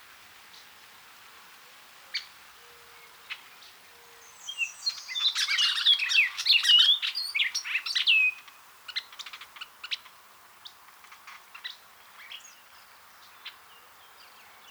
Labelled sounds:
Orchard Oriole (Icterus spurius)